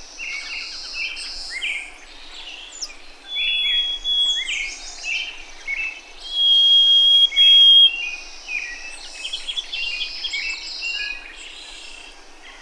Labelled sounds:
Harris's Sparrow (Zonotrichia querula)